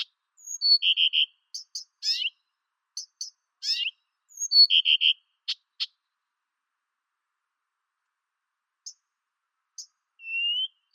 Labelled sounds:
Blyth's Reed Warbler (Acrocephalus dumetorum)
- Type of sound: song